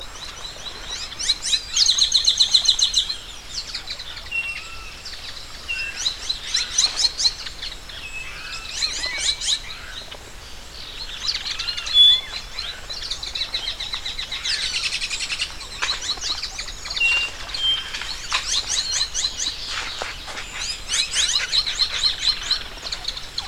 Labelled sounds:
Carib Grackle (Quiscalus lugubris)
- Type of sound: call
- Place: Finca Vuelta Larga, Sucre, Venezuela
- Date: 2003-07-28 17:00
- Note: ID certainty 100%. (Archiv. tape 173 side A track 7 seq. A)